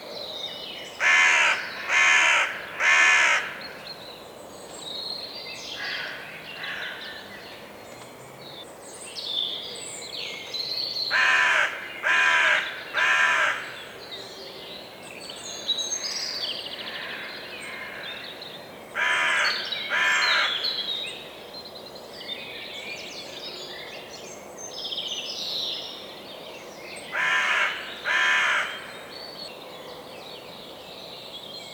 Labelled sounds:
Carrion Crow (Corvus corone)
- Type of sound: call
- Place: Arrondissement de Poitiers (near Fontaine-le-Comte), Vienne, Nouvelle-Aquitaine, France
- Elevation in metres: 130
- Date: 2023-04-09 21:00